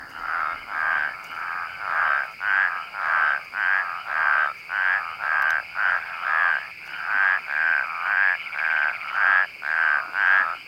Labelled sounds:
Plains Spadefoot Toad (Spea bombifrons)
- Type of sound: advertisement call
- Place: Perryton, Ochiltree County, Texas, United States
- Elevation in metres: 900
- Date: 2023-05-29 22:15